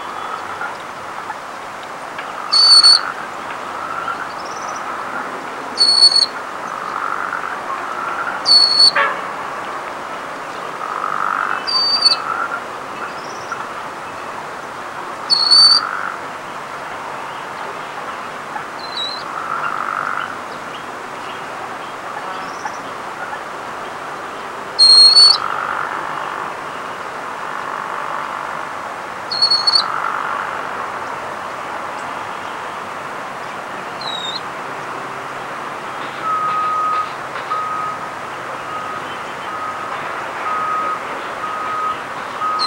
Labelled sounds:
Ecuadorian Rail (Rallus aequatorialis)
- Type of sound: call